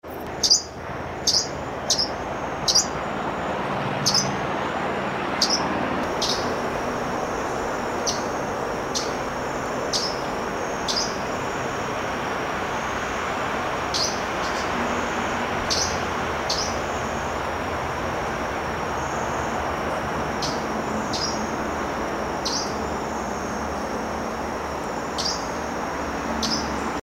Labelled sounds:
Buff-rumped Warbler (Myiothlypis fulvicauda)
- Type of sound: call
- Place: Quebrada Gonzalez, Braulio Carrillo NP, Limon, Costa Rica
- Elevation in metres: 500
- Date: 2014-01-09 10:30